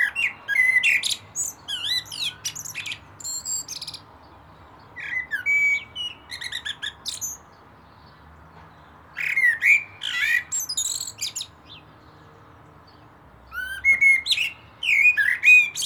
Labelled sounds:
Common Blackbird (Turdus merula)
- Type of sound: song